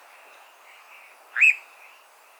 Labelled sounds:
European Nightjar (Caprimulgus europaeus)
- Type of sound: call, flight call
- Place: Hyères, Var, Provence-Alpes-Côte d'Azur, France
- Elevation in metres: 60
- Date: 2017-06-20 22:00